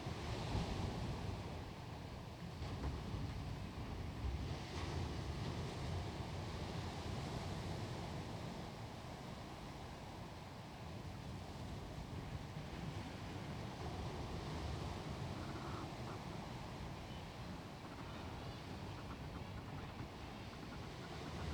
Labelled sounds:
Northern Fulmar (Fulmarus glacialis)
- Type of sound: call